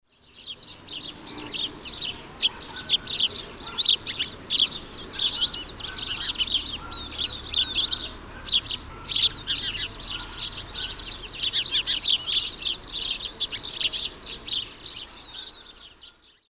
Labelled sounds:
House Sparrow (Passer domesticus)
- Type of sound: song
- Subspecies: domesticus
- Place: Manabí: Pedernales, Ecuador
- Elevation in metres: 30
- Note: Moore et al. 2013: Bird Sounds of Ecuador DVD Several birds. Edited